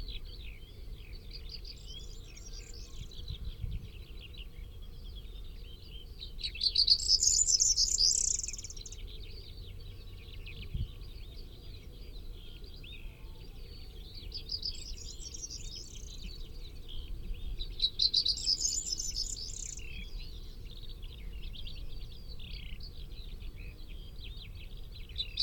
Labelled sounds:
Corn Bunting (Emberiza calandra)
- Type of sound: song